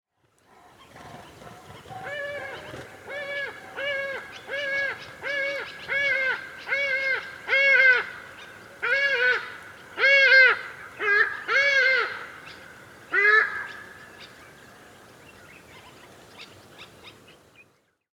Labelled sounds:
Hadada Ibis (Bostrychia hagedash)
- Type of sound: flight call
- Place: Makhado Local Municipality (near Louis Trichardt), Vhembe District Municipality, Limpopo, South Africa
- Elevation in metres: 1100
- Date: 2023-09-03 17:30